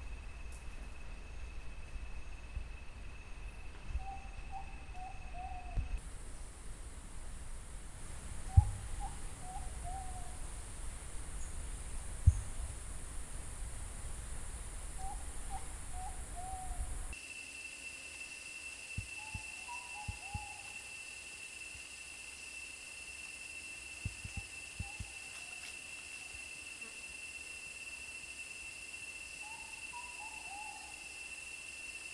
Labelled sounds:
Short-billed Pigeon (Patagioenas nigrirostris)
- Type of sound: song